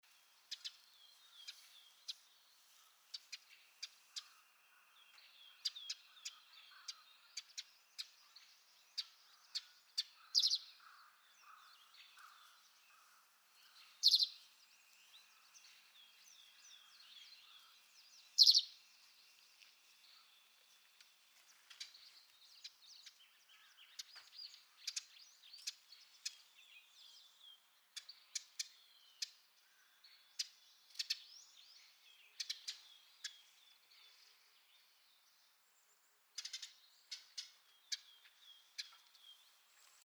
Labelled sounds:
Russet Sparrow (Passer cinnamomeus)
- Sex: male
- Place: Hubei Province Shen Nongjia NR, China
- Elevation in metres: 2000
- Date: 2021-05-17 06:55